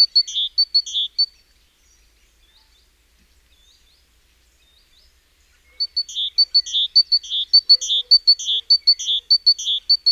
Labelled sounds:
Great Tit (Parus major)
- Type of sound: song